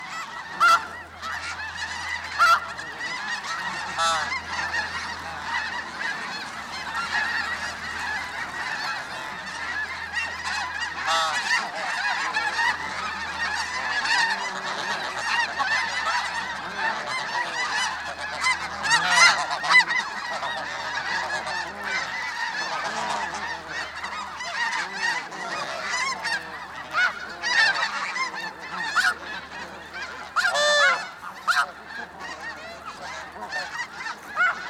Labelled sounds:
Snow Goose (Anser caerulescens)
- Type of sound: call, individual call
- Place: Terra Nova Regional Park, British Columbia, Canada
- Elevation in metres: 0
- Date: 2019-11-02 11:00
- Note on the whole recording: Mono with one Sennheiser ME80. Volume normalized to -3dB